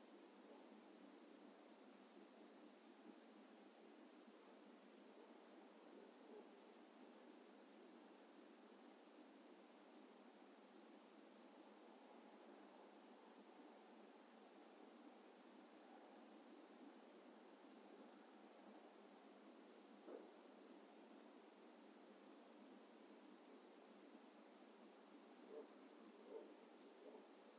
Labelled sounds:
Common Blackbird (Turdus merula)
- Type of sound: call